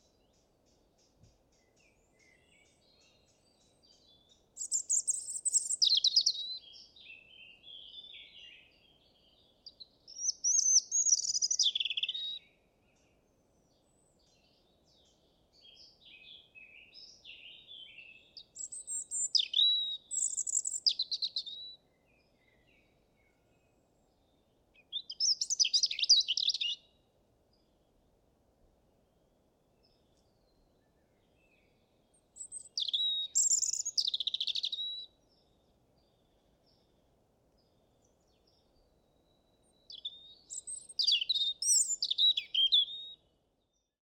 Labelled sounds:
European Robin (Erithacus rubecula)
- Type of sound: song